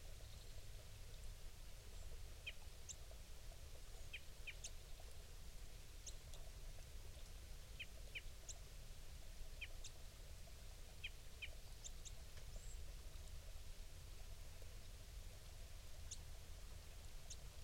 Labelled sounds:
Red Crossbill (Loxia curvirostra)
- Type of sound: call